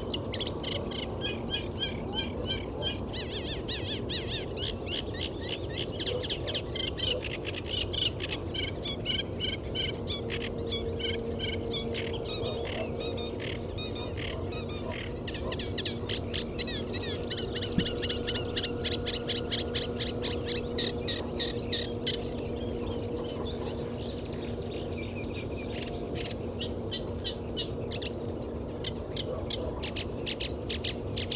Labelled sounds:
African Reed Warbler (Acrocephalus baeticatus)
- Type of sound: song